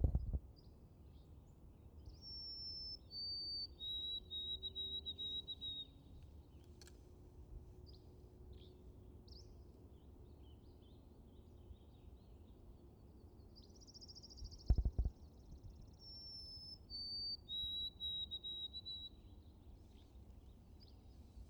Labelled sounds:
White-throated Sparrow (Zonotrichia albicollis)
- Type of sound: song